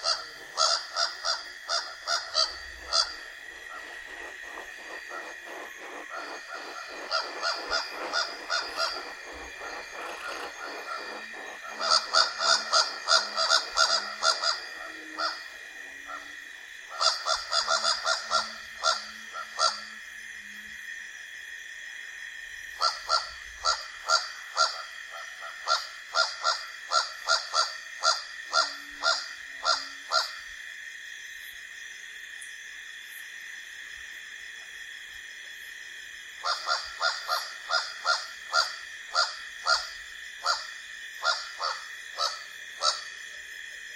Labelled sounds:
Long-billed Crow (Corvus validus)
- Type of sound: call